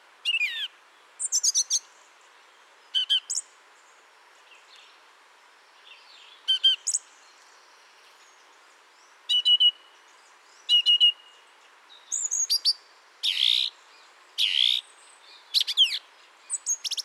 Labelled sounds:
Song Thrush (Turdus philomelos)
- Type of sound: song